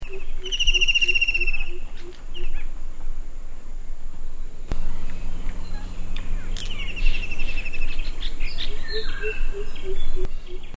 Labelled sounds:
Chestnut-tailed Starling (Sturnia malabarica)
- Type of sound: call
- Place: Tea estate near Kaziranga National Park, India
- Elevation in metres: 100
- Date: 2011-04-11 09:30